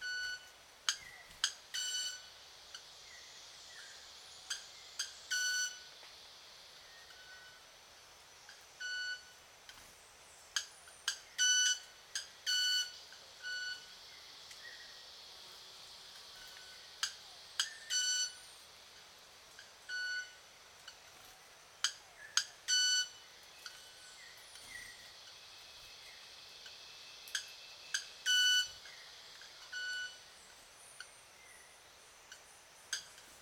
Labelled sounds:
Club-winged Manakin (Machaeropterus deliciosus)
- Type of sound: song